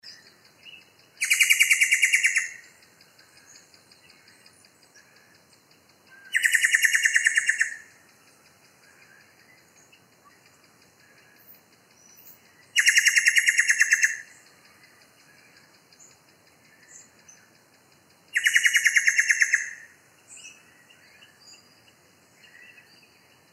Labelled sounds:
Giant Antshrike (Batara cinerea)
- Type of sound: alarm call
- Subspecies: cinerea
- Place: Alto Ribeira State Park (PETAR), São Paulo State, Brazil
- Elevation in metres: 550
- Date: 2012-11-06 07:15